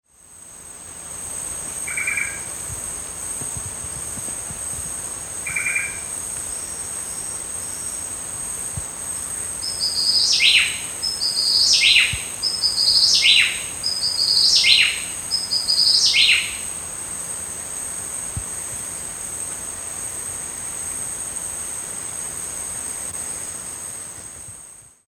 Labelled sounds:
Bay Wren (Cantorchilus nigricapillus)
- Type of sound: song
- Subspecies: connectens
- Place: Esmeraldas: 23 road km NNW Alto Tambo, 2 km N main road, Ecuador
- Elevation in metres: 250
- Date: 2002-02-15 16:06